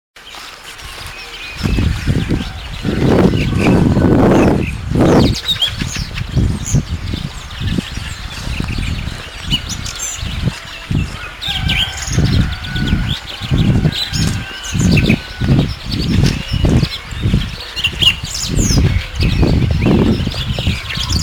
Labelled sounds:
Song Thrush (Turdus philomelos)
- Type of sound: song
- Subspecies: philomelos
- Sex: male
- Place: Toky, Pidvolochys'kyi district, Ternopil's'ka oblast, Ukraine
- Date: 2017-03-23 12:30
- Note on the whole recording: Singing paradise!